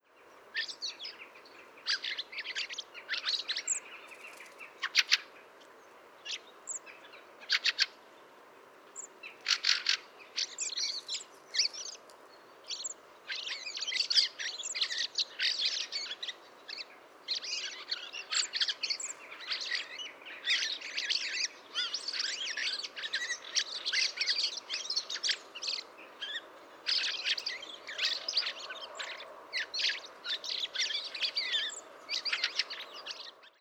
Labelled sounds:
Fieldfare (Turdus pilaris)
- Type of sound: call, song
- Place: Umeå stad, Västerbottens län, Sweden
- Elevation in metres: 10
- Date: 2019-11-26 12:30